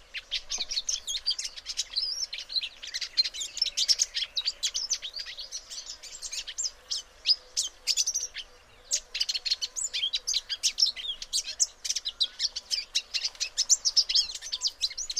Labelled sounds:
African Blue Flycatcher (Elminia longicauda)